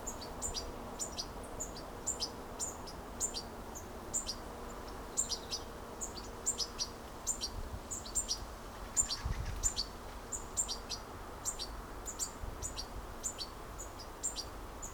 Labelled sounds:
European Goldfinch (Carduelis carduelis)